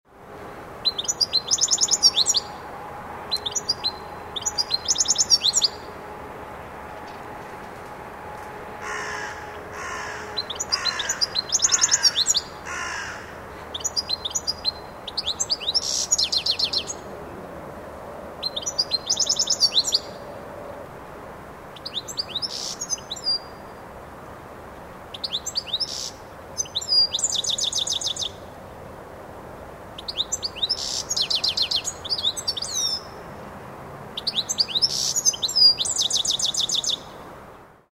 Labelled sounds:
European Goldfinch (Carduelis carduelis)
- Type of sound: song
- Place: De Lanen, Leidschenveen, Den Haag, ZH, Netherlands
- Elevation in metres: -3
- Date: 2011-07-11 05:05